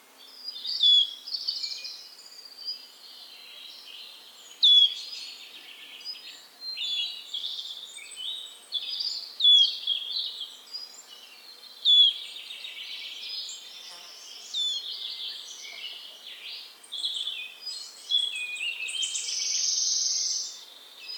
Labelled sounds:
Wood Warbler (Phylloscopus sibilatrix)
- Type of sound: call, song
- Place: Kalmthout, Antwerpen, Vlaanderen, Belgium
- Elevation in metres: 20
- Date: 2020-05-29 00:00